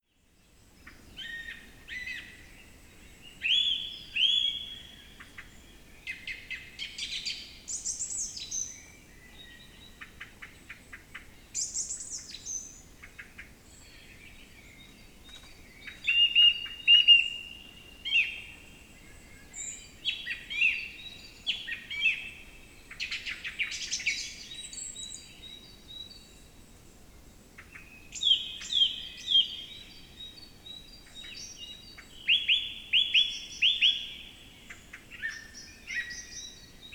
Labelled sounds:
Song Thrush (Turdus philomelos)
- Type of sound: song
- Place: Salvezines, Aude, Occitanie, France
- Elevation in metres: 1100
- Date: 2021-02-20 18:25